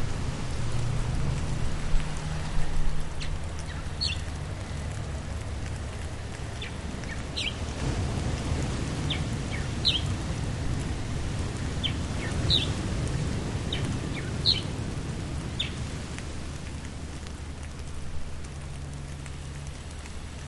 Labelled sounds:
San Cristobal Mockingbird (Mimus melanotis)
- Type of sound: song